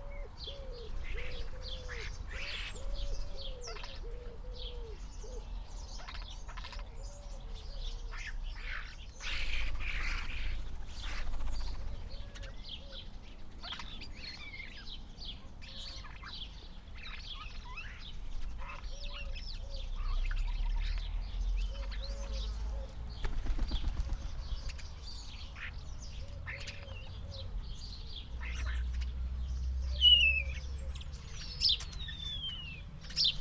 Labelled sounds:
Common Starling (Sturnus vulgaris)